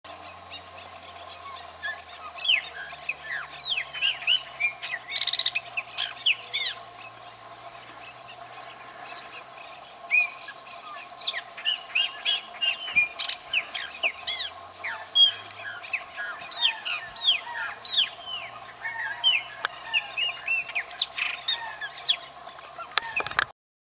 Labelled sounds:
Chopi Blackbird (Gnorimopsar chopi)
- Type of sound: song
- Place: São Paulo das MissõEs, Rio Grande do Sul, Brazil
- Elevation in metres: 150
- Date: 2010-08-07 17:00